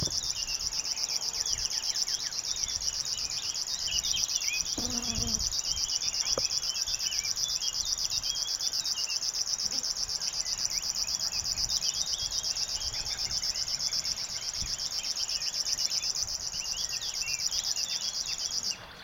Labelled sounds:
River Warbler (Locustella fluviatilis)
- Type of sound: song
- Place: Bamberg (near Rattelsdorf), Oberfranken, Bayern, Germany
- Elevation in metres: 240
- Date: 2019-06-07 09:45